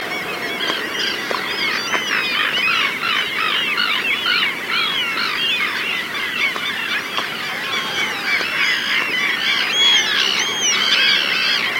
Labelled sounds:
Common Tern (Sterna hirundo)
- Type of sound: call, flight call
- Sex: female, male
- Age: adult
- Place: Lake Prestvannet, Tromsø, Troms, Norway
- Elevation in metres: 100
- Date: 2019-06-24 06:00